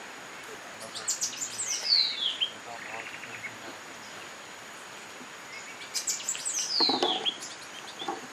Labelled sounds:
Purple-throated Euphonia (Euphonia chlorotica)
- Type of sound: song
- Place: Monte Alegre, Comunidade Tinguizal Kalunga, Goiás, Brazil
- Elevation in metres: 460
- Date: 2023-03-26 8:48